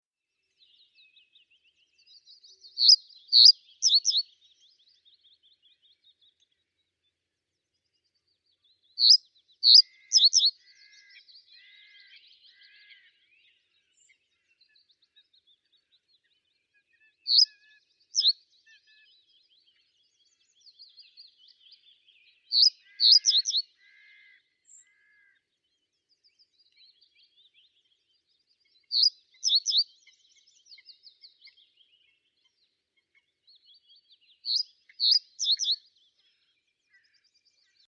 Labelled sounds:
Common Reed Bunting (Emberiza schoeniclus)
- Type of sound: song
- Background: Zwarte Kraai)
- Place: De Biesbosch, Noord-Brabant, Netherlands
- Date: 2007-04-15 07:50